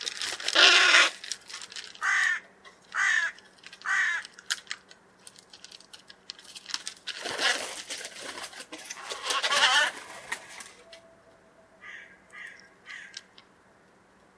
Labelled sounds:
Hooded Crow (Corvus cornix)
- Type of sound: begging call, call
- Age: adult, juvenile
- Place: Berlin-Kreuzberg, Germany
- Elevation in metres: 40
- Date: 2022-08-22 08:02
- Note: Juvenile Hooded crow (Corvus cornix) begging calls and quarrel grunts with an adult calling in the distance. Urban enviroment with maple, poplar, basswood and plane trees, and also some bushes and lawns. Feeding place covered with gravel. 21°C, light wind ne, hazy sky. WS853. Gain: 4 dB; NR: -9 dB; LPF: No; HPF: No. Bird ID verified by automatic wildlife camera